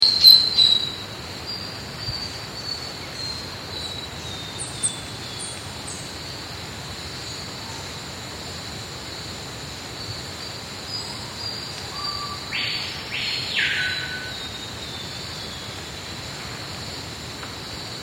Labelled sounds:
Cinnamon Neopipo (Neopipo cinnamomea)
- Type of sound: song
- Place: Serranía Tequeje, La Paz, Bolivia
- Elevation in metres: 350
- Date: 2000-04-07 9:33